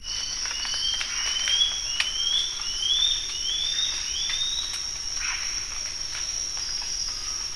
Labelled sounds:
Common Scale-backed Antbird (Willisornis poecilinotus)
- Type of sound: song
- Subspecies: lepidonota
- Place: Gareno Lodge, Napo, Ecuador
- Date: 2006-02-17 08:00
- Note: ID certainty 100%. (Archiv. tape 192 side B track 22 seq. B)